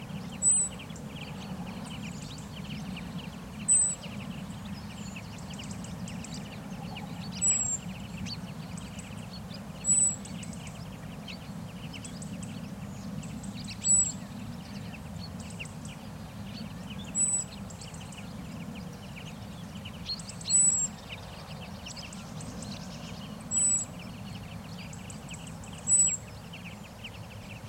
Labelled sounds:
European Robin (Erithacus rubecula)
- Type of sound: alarm call
- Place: Carolles, Manche, Normandie, France
- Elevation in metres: 60
- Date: 2021-10-08 09:00